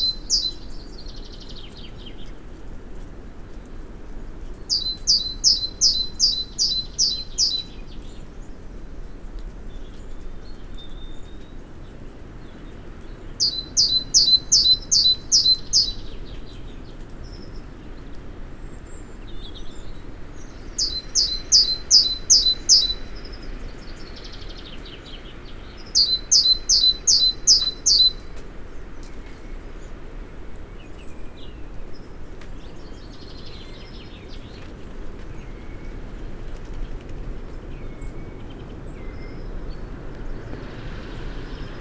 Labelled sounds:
Great Tit (Parus major)
- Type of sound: song